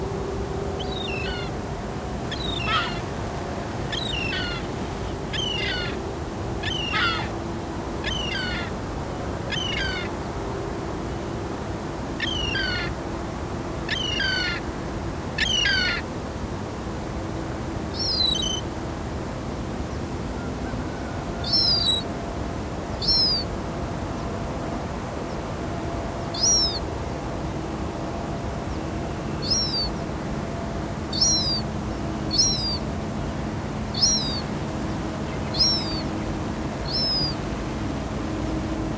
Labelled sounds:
Lesser Black-backed Gull (Larus fuscus)
- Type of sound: begging call
- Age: juvenile
- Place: Arrondissement de Lille (near Bouvines), Nord, Hauts-de-France, France
- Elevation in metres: 50
- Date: 2023-08-23 06:54
- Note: Normalized at -3 dB SNR (ISO/ITU) of -22.91 dB